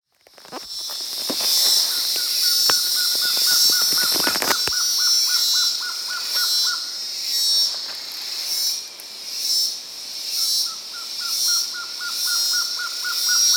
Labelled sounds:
Gartered Trogon (Trogon caligatus)
- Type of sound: call
- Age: adult
- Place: Valle Escondido Preserve, Puntarenas Province, Costa Rica
- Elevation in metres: 1300
- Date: 2021-11-26 10:34
- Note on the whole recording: natural vocalization from a bird sitting near the top of a tall tree on a mountain side